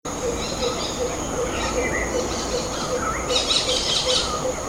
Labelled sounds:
Layard's Parakeet (Psittacula calthrapae)
- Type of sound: flight call
- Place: Sinharaja Forest Reserve, Sri Lanka
- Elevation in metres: 650
- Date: 2017-03-22 14:30